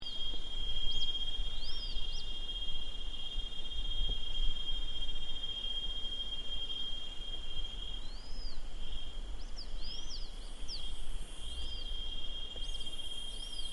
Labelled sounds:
Double-toothed Kite (Harpagus bidentatus)
- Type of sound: call
- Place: Cristalino Jungle Lodge, MT, Brazil
- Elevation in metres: 260
- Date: 2011-09-23 08:53
- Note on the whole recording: In the "secret garden", along the Caja trail not far from the lodge grounds